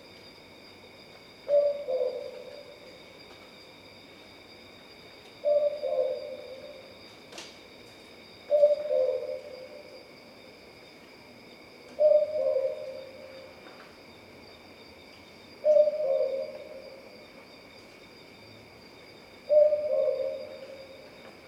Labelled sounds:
Australian Boobook (Ninox boobook)
- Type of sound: song